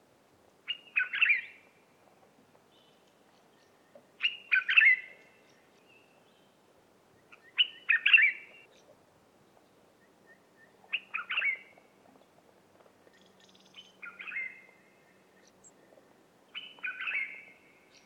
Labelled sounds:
Dark-capped Bulbul (Pycnonotus tricolor)
- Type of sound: dawn song
- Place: 12 Willeton Road (near Makhanda), Western District, Eastern Cape, South Africa
- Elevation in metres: 600
- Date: 2021-08-29 07:30